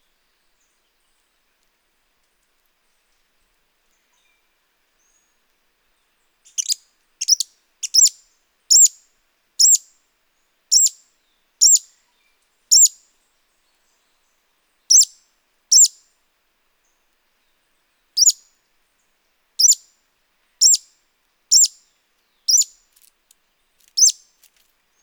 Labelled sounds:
Inca Flycatcher (Leptopogon taczanowskii)
- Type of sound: call